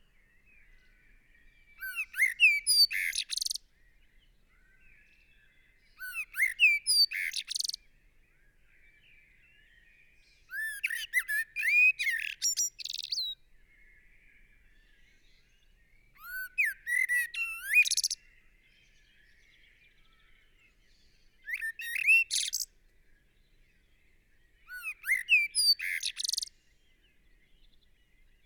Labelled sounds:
Common Blackbird (Turdus merula)
- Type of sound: song